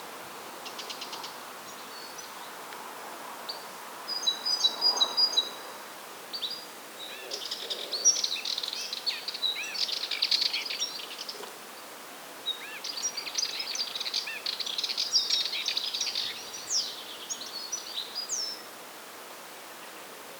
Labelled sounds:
Sardinian Warbler (Curruca melanocephala)
- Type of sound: call, song
- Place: Conceição de Tavira, Tavira, Faro, Portugal
- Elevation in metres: 40
- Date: 2019-04-22 10:05